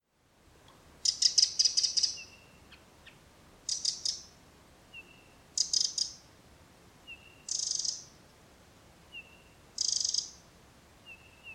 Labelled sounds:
Eurasian Wren (Troglodytes troglodytes)
- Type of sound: call
- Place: Hörnefors, Umeå, Västerbottens län, Sweden
- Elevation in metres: 10
- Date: 2020-09-15 12:30